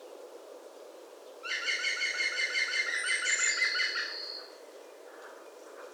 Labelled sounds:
European Green Woodpecker (Picus viridis)
- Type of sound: song
- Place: Caderousse, Vaucluse, Provence-Alpes-Côte d'Azur, France
- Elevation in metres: 30
- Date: 2020-04-06 11:30